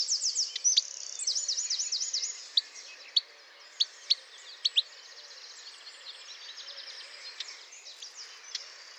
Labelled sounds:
Marsh Warbler (Acrocephalus palustris)
- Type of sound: call
- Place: Gif-sur-Yvette, Essonne, Île-de-France, France
- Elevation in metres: 60
- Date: 2020-05-22 05:30